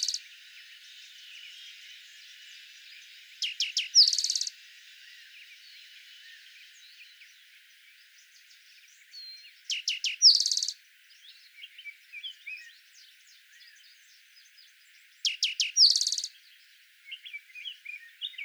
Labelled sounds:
Spotted Towhee (Pipilo maculatus)
- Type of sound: song